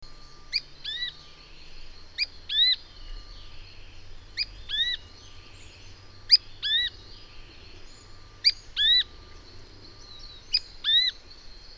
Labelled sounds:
Stripe-breasted Spinetail (Synallaxis cinnamomea)
- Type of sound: song
- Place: Barinitas, Bolivar, Barinas, Venezuela
- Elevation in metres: 1400
- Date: 2009-02-18 09:00